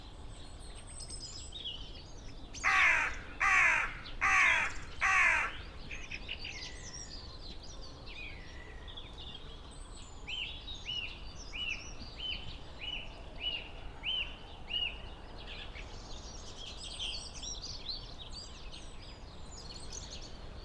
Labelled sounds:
Carrion Crow (Corvus corone)
- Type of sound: call, flight call
- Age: adult
- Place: Ryedale District, (near Helperthorpe), North Yorkshire, England, United Kingdom
- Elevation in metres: 80
- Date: 2021-02-20 07:15
- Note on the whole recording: Crow call ... Luhd PM-01 mics in a binaural dummy head to Olympus LS14 ... taken from extended recording ... background noise